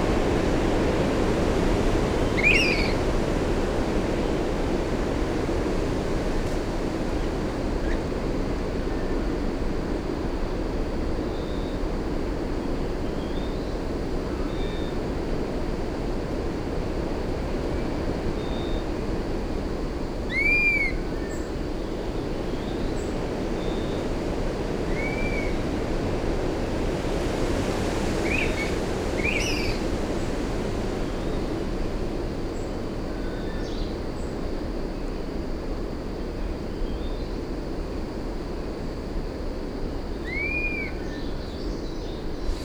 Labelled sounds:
Dusky-capped Flycatcher (Myiarchus tuberculifer)
- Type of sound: song
- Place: Puntarenas, Costa Rica
- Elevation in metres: 1400
- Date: 2013-05-27 06:15